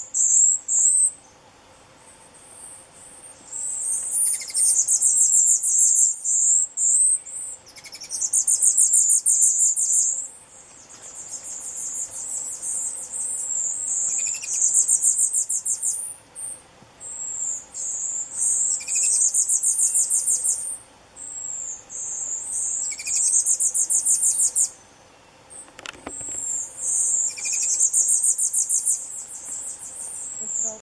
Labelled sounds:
Tanager Finch (Oreothraupis arremonops)
- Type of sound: song